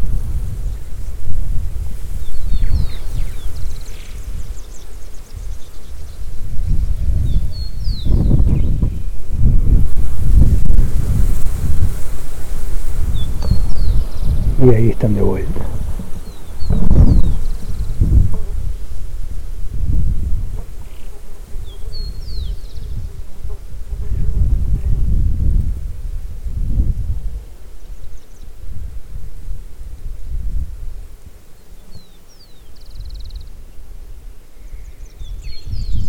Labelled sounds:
Greater Yellow Finch (Sicalis auriventris)
- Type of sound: song